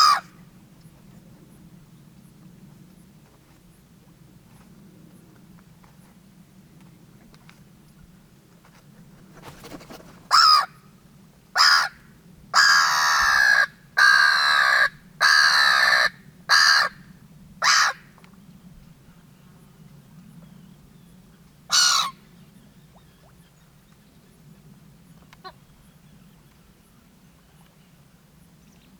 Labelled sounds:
Black-headed Gull (Chroicocephalus ridibundus)